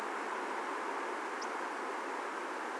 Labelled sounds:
Corn Bunting (Emberiza calandra)
- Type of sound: nocturnal flight call
- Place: Siyazan, Azerbaijan
- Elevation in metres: -30
- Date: 2017-10-22 02:16